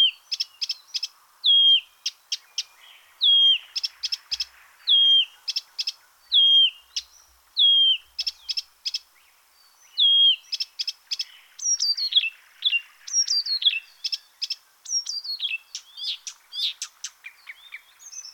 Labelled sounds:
Blyth's Reed Warbler (Acrocephalus dumetorum)